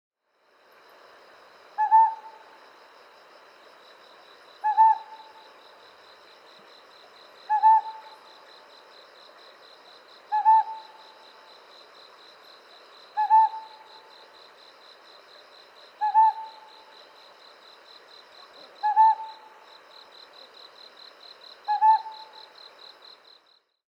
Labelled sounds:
Ryukyu Scops Owl (Otus elegans)
- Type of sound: song
- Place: Amami National forest, north part of Amami, Japan
- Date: 2015-05-30 19:00